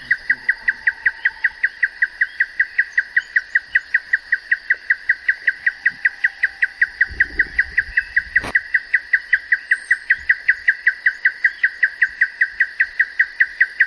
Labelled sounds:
Fagerskjeggfugl (Megalaima eximia)
- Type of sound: song